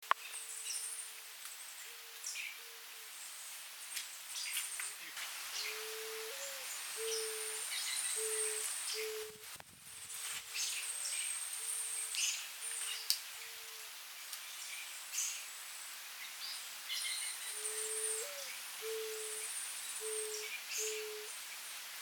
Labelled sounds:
Mourning Dove (Zenaida macroura)
- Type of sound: call
- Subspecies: marginella
- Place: Ciego de Ávila, Cuba
- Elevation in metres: 0
- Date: 2017-03-10 14:00